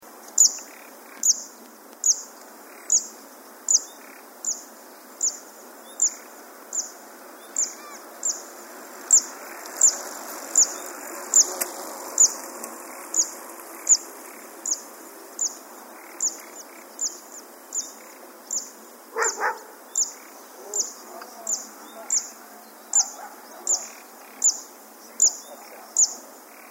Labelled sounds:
Zitting Cisticola (Cisticola juncidis)
- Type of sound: song
- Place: La Faute-sur-Mer, Vendée, Pays de la Loire, France
- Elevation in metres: 0
- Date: 2015-07-13 11:00